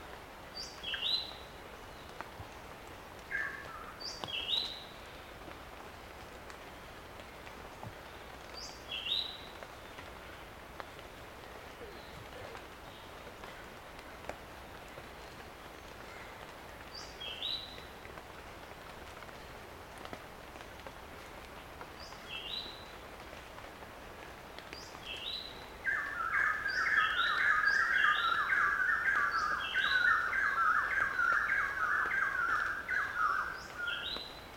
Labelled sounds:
Chestnut Wood Quail (Odontophorus hyperythrus)
- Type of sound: song